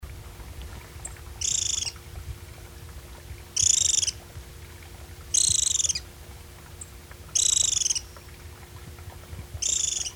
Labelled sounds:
Maquis Canastero (Asthenes heterura)
- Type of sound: call
- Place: Salta: Finca El Candado, Argentina
- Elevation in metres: 2920
- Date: 2009-03-27 08:25
- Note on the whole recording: Tape ref. B 57-64, 82-87